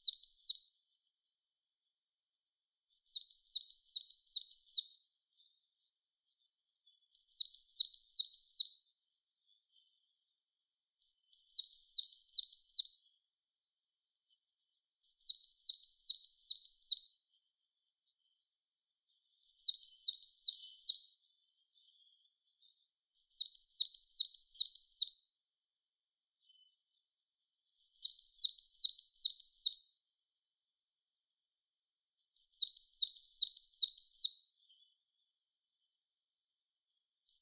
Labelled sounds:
Coal Tit (Periparus ater)
- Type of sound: song